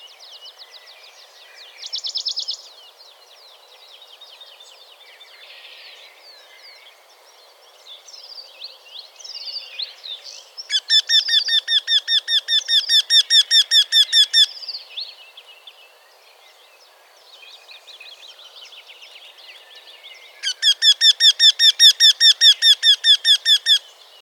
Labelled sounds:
Eurasian Wryneck (Jynx torquilla)
- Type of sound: song